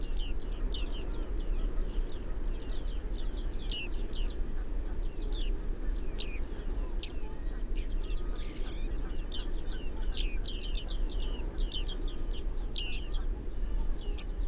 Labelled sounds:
Bearded Reedling (Panurus biarmicus)
- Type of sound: call
- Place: Suffolk Coastal District (near Saxmundham), Suffolk, England, United Kingdom
- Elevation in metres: 0
- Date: 2012-09-10 19:03